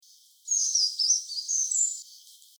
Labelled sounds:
Brown Creeper (Certhia americana)
- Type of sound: song
- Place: Monterrey, San Pedro Garza García, Nuevo León, Mexico
- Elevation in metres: 1300
- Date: 2021-06-16 09:11